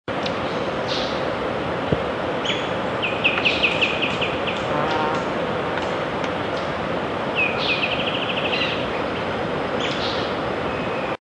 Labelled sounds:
Black-capped Becard (Pachyramphus marginatus)
- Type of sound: song
- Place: Taquara City Park - Duque de Caxias - RJ, Brazil
- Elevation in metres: 300
- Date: 2005-06-26 09:30